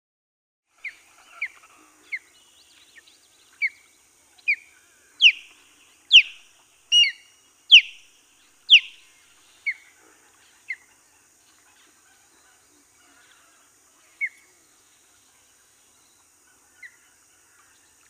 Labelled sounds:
Western Osprey (Pandion haliaetus)
- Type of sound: call
- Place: Orlando Wetlands, Christmas, Orange County, Florida, United States
- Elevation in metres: 0
- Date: 2013-07-18 07:03
- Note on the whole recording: from bird in tree over marsh